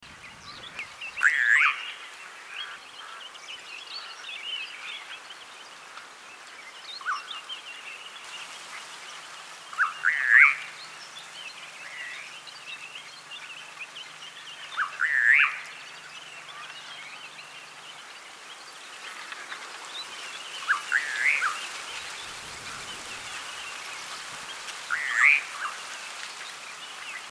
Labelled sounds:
Slate-colored Boubou (Laniarius funebris)
- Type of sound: call
- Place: Udekwa, Udzungwa Mts. (On route from ranger station to Sikuni Camp), Tanzania
- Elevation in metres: 1700
- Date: 2017-10-06 08:37